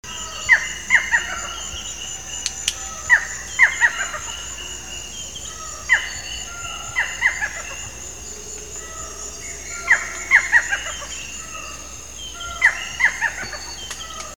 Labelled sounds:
Barred Forest Falcon (Micrastur ruficollis)
- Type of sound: ? song?
- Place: Suriname